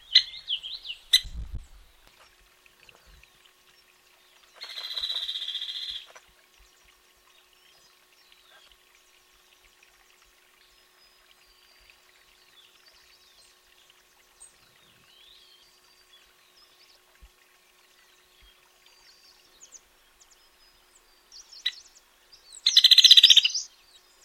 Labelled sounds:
Crimson-breasted Woodpecker (Dryobates cathpharius)
- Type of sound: call